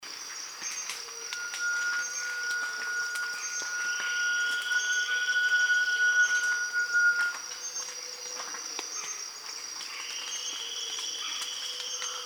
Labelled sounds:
Brazilian Tinamou (Crypturellus strigulosus)
- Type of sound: song
- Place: Serra dos Carajás. Road to Salobo, Brazil
- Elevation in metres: 650
- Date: 2002-01-29 07:19